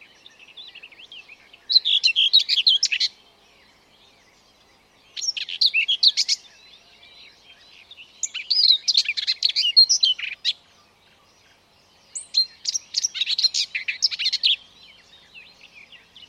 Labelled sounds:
Common Whitethroat (Curruca communis)
- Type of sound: song